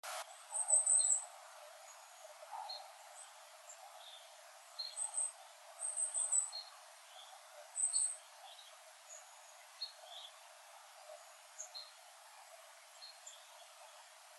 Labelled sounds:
Goldcrest (Regulus regulus)
- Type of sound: call
- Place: Siebentischwald, Augsburg, Bavarian Swabia, Bavaria, Germany
- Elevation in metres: 500
- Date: 2017-11-08 14:30